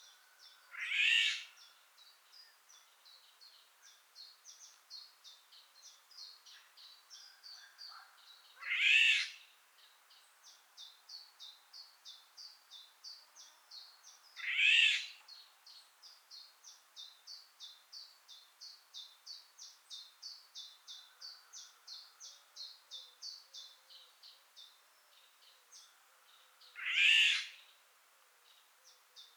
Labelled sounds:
Eurasian Golden Oriole (Oriolus oriolus)
- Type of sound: call
- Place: Kampinos NP, mazowieckie, Poland
- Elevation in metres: 70
- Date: 2020-07-13 20:00